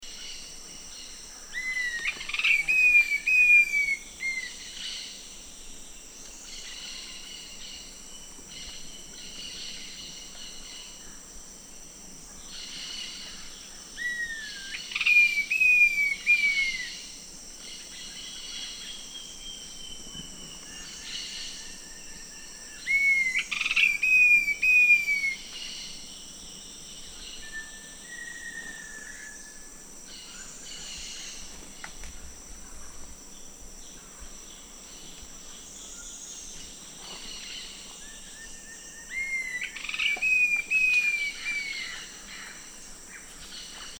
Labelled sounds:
Dusky-tailed Flatbill (Ramphotrigon fuscicauda)
- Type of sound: song
- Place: Parque estadual Chandless, State of Acre, Brazil
- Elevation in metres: 180
- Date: 2019-05-06 08:00